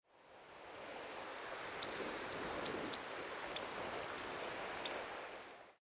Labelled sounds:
Black-fronted Dotterel (Elseyornis melanops)
- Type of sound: call
- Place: Tinaroo, Queensland, Australia
- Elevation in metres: 650
- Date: 2015-08-19 13:30
- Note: bird foraging on the beach